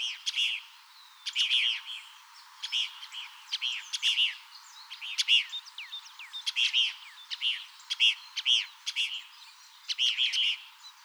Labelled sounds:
Cassin's Kingbird (Tyrannus vociferans)
- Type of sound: call